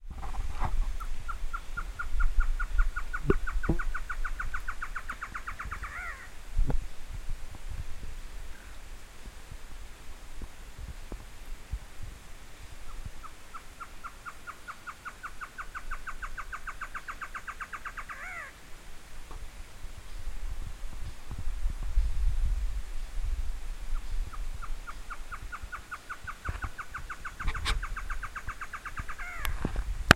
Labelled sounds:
Great Antshrike (Taraba major)
- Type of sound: call, song
- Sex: male
- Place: Acailandia, Maranhao state, Brazil
- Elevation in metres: 150
- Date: 2013-11-11 12:00